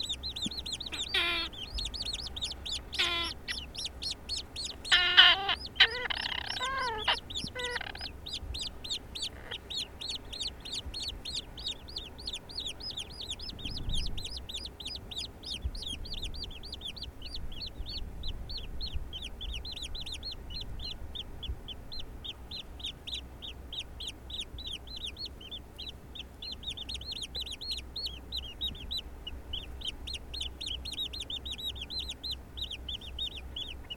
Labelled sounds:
European Storm Petrel (Hydrobates pelagicus)